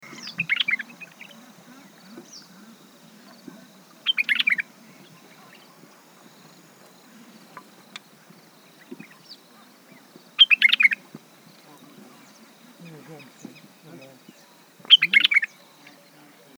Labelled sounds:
White-eared Bulbul (Pycnonotus leucotis)
- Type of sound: song
- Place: West of Chhari Lake, Kutch, Gujarat (1), India
- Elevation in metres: 180
- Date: 2013-01-30 16:15